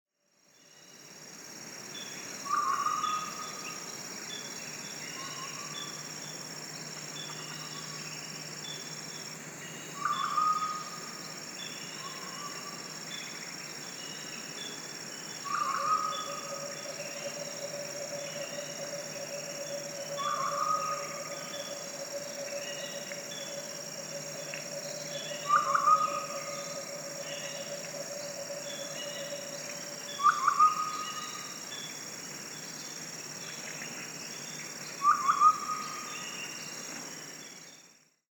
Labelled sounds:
Sunda Scimitar Babbler (Pomatorhinus bornensis)
- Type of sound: song
- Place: Mountain Lodge, Tawau Hills, Sabah, Borneo, Malaysia
- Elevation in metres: 700
- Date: 2019-09-07 14:00